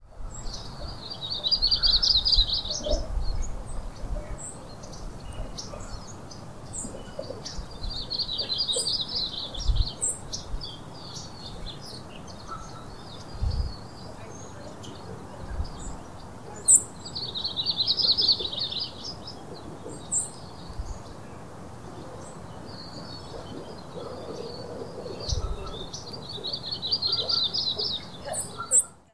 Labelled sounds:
Audubon's Warbler (Setophaga auduboni)
- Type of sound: song
- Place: Davis, CA, United States
- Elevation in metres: 20
- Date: 2020-04-08 07:30
- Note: on wintering grounds